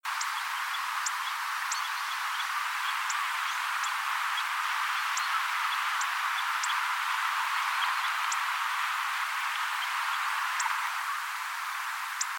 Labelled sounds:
Hawfinch (Coccothraustes coccothraustes)
- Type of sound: flight call
- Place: Gedser, Kroghage, Denmark
- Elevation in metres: 3
- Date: 2017-11-04 09:27
- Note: Call of birds (flock) on migration. Filtering option 'high pass' used in Audacity. In addition, a volume increase applied. Also cut away other species (where possible) this could mean a shorten of interval between calls